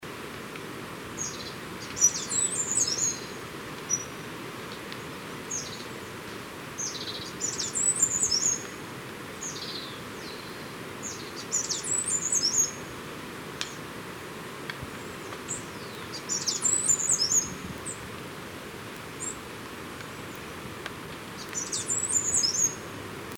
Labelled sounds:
Mountain Wren (Troglodytes solstitialis)
- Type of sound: call, song
- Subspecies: solstitialis
- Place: Napo: pass of Cord. de los Guacamayos, Ecuador
- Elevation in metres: 2300
- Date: 1991-01-25